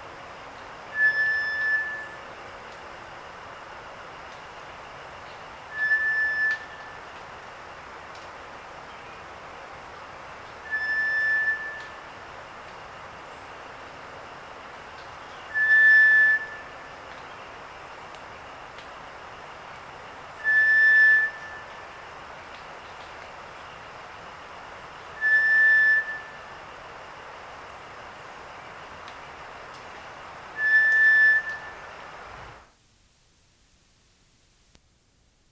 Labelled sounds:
Cinereous Tinamou (Crypturellus cinereus)
- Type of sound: song